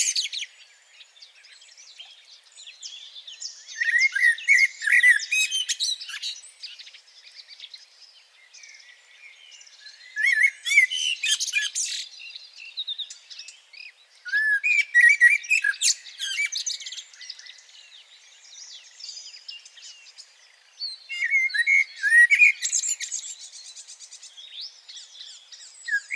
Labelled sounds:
Common Blackbird (Turdus merula)
- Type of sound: song